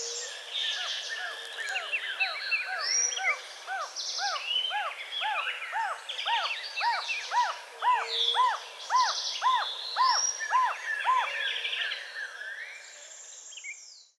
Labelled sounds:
Ecuadorian Trogon (Trogon mesurus)
- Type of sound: song
- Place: Jorupe NR, Loja, Ecuador
- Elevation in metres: 650
- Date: 2022-02-25 10:00